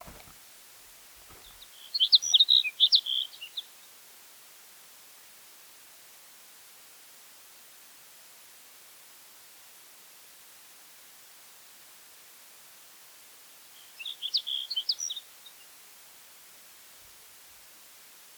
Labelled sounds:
Bell's Sparrow (Artemisiospiza belli)
- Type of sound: song
- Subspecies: canescens
- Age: adult
- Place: Taboose Creek Campground, Inyo County, California, United States
- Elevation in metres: 1200
- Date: 2021-02-15 10:30
- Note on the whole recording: Tascam DR-05 ATR 6550 mic Audacity